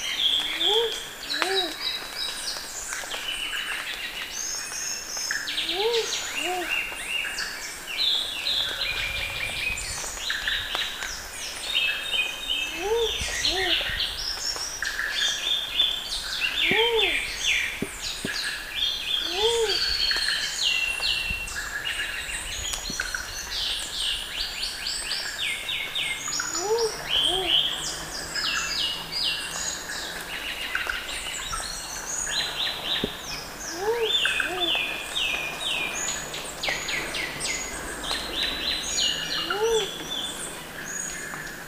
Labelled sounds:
Crested Quail-Dove (Geotrygon versicolor)
- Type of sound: song